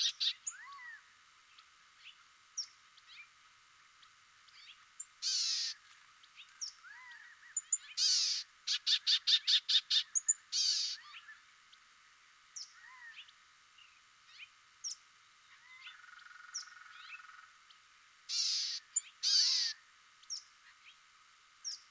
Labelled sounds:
Black-tailed Gnatcatcher (Polioptila melanura)
- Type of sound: song